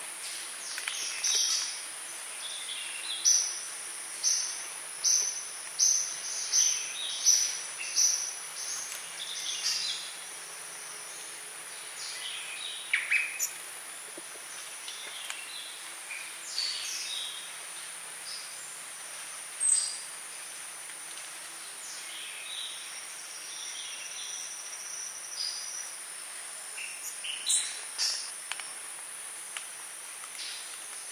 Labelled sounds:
Brownish Elaenia (Elaenia pelzelni)
- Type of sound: call